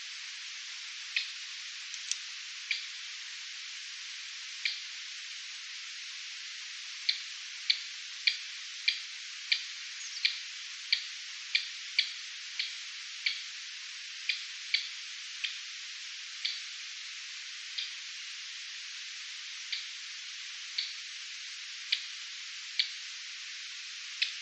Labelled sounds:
Black-backed Woodpecker (Picoides arcticus)